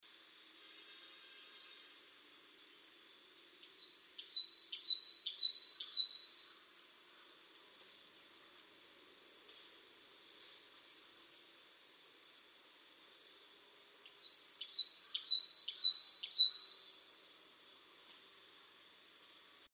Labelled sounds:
Forest Wagtail (Dendronanthus indicus)
- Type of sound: song
- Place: Badaling NFP, Beijing, China
- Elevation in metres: 600
- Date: 2007-07-09 09:00